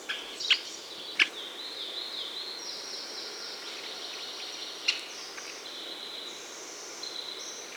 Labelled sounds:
White-backed Woodpecker (Dendrocopos leucotos)
- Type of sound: call
- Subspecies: uralensis
- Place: Road to Teplie Ozera, Irkutsk Oblast, Russian Federation
- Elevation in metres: 480
- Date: 2019-06-20 05:00